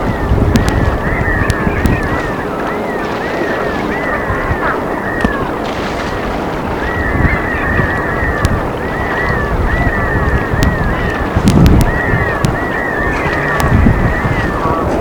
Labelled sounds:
Redhead (Aythya americana)
- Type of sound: Call
- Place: Michigan, Belle Isle, United States
- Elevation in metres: 175
- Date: 2007-02-26
- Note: Raft of several hundred; only males calling